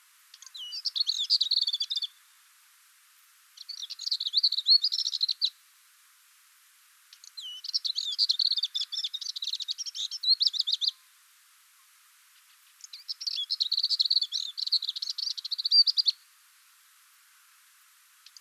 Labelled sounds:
Marmora's Warbler (Curruca sarda)
- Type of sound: song
- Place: Carloforte (near La Caletta), Provincia di Carbonia-Iglesias, Sardegna, Italy
- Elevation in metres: 100
- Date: 2017-05-10 09:00
- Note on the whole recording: Mediterranean scrubland/garrigue vegetation on stony slope